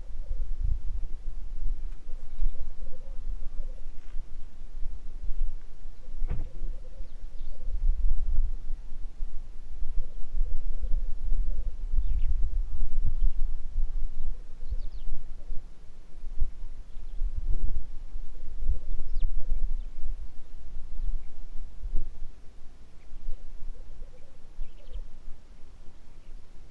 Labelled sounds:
Black Grouse (Lyrurus tetrix)